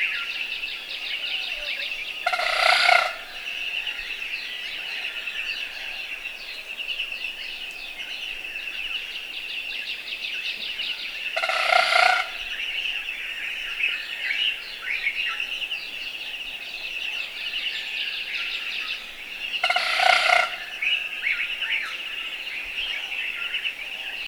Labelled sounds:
African Broadbill (Smithornis capensis)